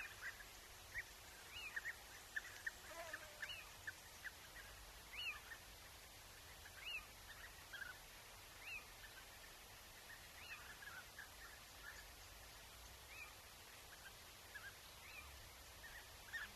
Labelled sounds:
European Bee-eater (Merops apiaster)